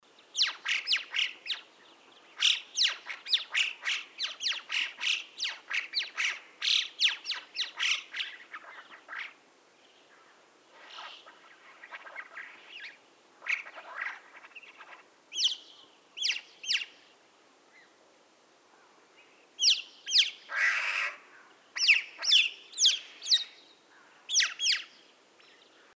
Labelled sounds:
Alpine Chough (Pyrrhocorax graculus)
- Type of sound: song
- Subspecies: graculus
- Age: adult
- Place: Oukaimeden, Al Haouz, Marrakech-Safi, Morocco
- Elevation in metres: 2600
- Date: 2022-12-13 08:29